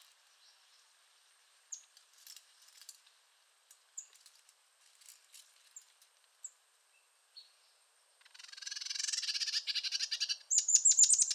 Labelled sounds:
Bridled Titmouse (Baeolophus wollweberi)